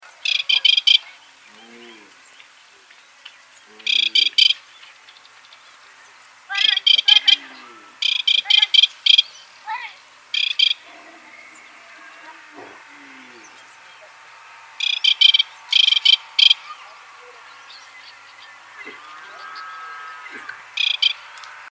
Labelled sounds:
Brown Parisoma (Curruca lugens)
- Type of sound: call?
- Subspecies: griseiventris
- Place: Parisoma site, Sanetti Plateau, Bale Mnts, Oromia, Ethiopia
- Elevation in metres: 3300
- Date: 2015-12-15